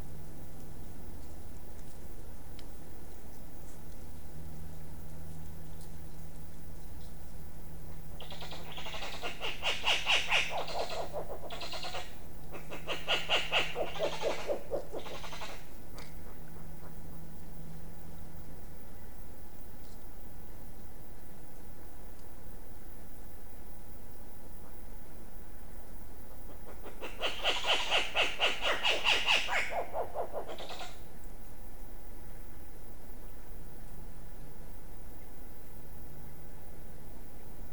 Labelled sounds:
Rufous-legged Owl (Strix rufipes)